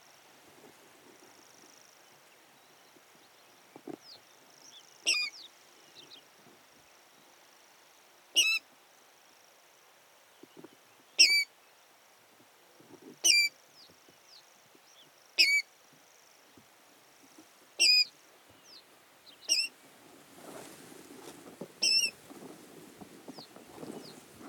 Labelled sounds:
Water Rail (Rallus aquaticus)
- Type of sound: alarm call